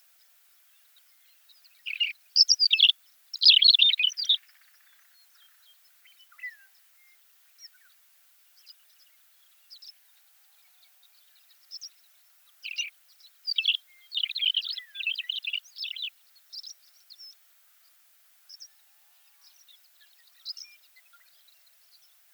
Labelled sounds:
Thick-billed Longspur (Rhynchophanes mccownii)